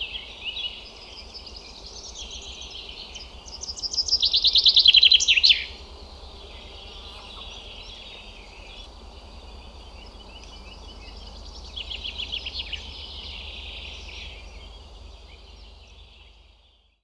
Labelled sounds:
Common Chaffinch (Fringilla coelebs)
- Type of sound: song